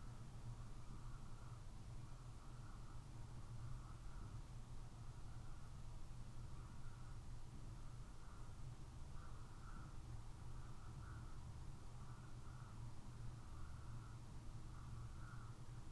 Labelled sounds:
Tawny Owl (Strix aluco)
- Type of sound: call